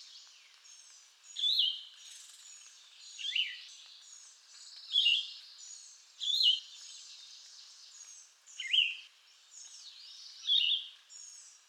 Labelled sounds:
Yellow-throated Vireo (Vireo flavifrons)
- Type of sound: song